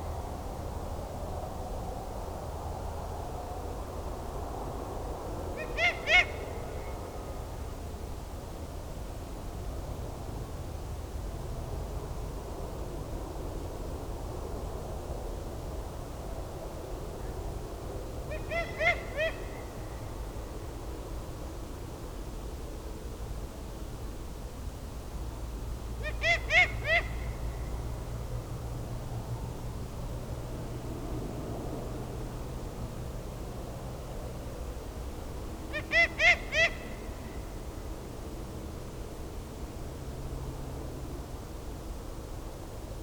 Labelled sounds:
Eurasian Eagle-Owl (Bubo bubo)
- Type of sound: alarm call